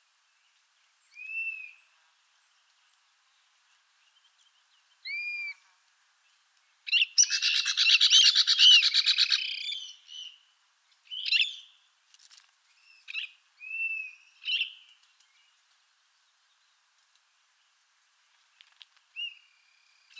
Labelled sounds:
Dusky-capped Flycatcher (Myiarchus tuberculifer)